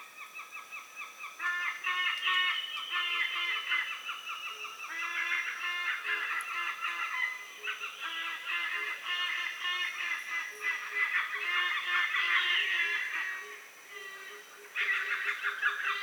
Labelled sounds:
Yellow-casqued Hornbill (Ceratogymna elata)